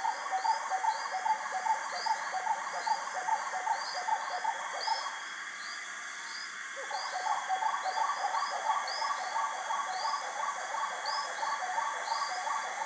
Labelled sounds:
Spot-winged Wood Quail (Odontophorus capueira)
- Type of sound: song